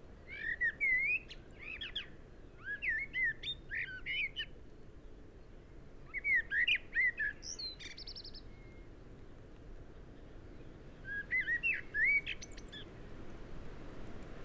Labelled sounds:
Common Blackbird (Turdus merula)
- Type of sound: song